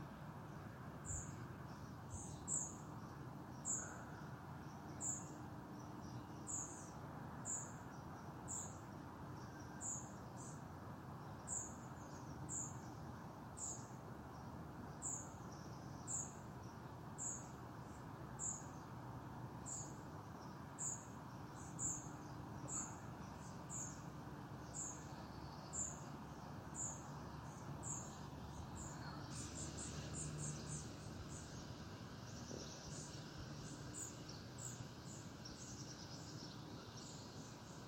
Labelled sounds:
European Pied Flycatcher (Ficedula hypoleuca)
- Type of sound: begging call